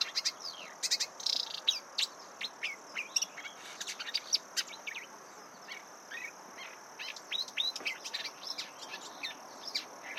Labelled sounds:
Marsh Warbler (Acrocephalus palustris)
- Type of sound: song